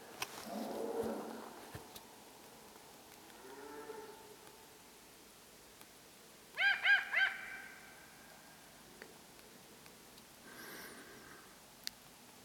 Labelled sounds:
Eurasian Eagle-Owl (Bubo bubo)
- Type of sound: call
- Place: Hailuoto, Oulu sub-region, Northern Ostrobothnia, Finland
- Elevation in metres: 5
- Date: 2016-10-08 20:15
- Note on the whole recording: Two versions were heard: "kvä-kvää-kväk-kväk" and shorter "Kväk-kväk-kväk". Cows in the back-ground